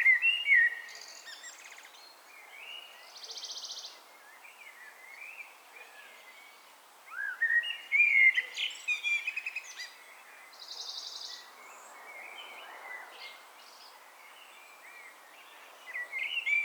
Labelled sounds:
Common Blackbird (Turdus merula)
- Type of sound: song